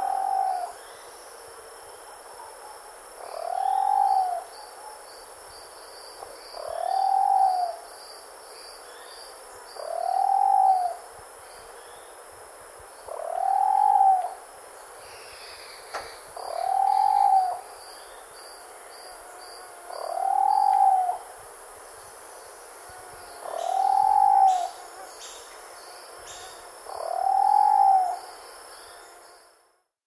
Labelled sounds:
Ruddy Pigeon (Patagioenas subvinacea)
- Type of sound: call